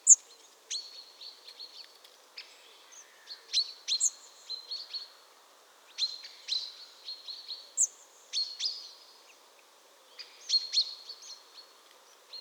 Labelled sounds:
Spotted Flycatcher (Muscicapa striata)
- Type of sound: call
- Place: Rochefort-en-Yvelines, Yvelines, Île-de-France, France
- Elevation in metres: 110
- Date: 2020-08-08 06:00